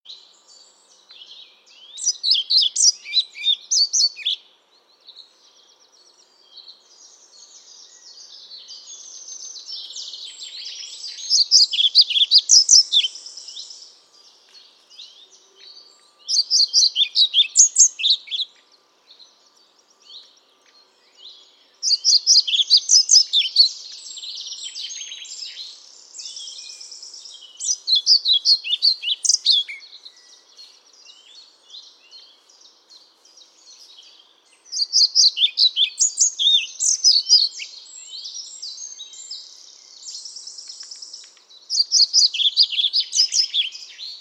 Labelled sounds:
European Pied Flycatcher (Ficedula hypoleuca)
- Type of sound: song
- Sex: male
- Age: adult
- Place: Geel, Antwerpen, Vlaanderen, Belgium
- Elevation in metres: 40
- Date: 2020-05-06 06:45